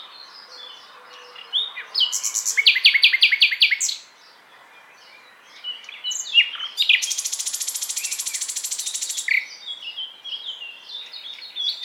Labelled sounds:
Common Nightingale (Luscinia megarhynchos)
- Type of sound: song